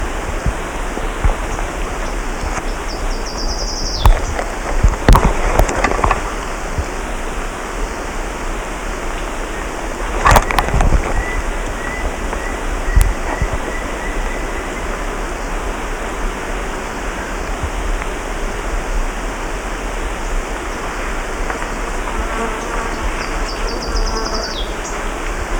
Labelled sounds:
Black-crested Warbler (Myiothlypis nigrocristata)
- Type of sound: song
- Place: Parque Nacional Podocarpus, sector Cajanuma, Loja, Ecuador
- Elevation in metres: 3000
- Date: 1996-11-15